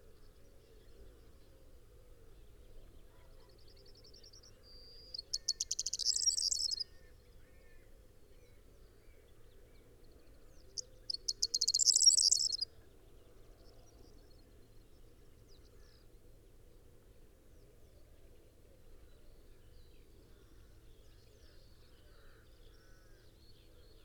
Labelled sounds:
Corn Bunting (Emberiza calandra)